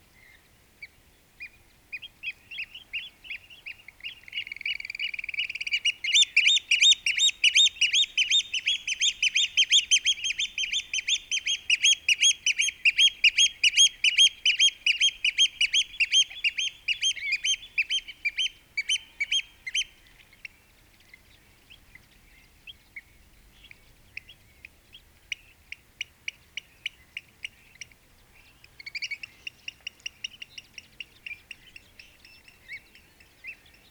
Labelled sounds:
Eurasian Oystercatcher (Haematopus ostralegus)
- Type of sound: song
- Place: Steart Marshes, Somerset, England, United Kingdom
- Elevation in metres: 10
- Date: 2020-07-12 20:38
- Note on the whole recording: Oystercatcher piping display. Recorded with an Olympus LS-12 and Sennheiser ME66 attached to the side of the hide. Edited below 2000 Hz to remove background traffic noise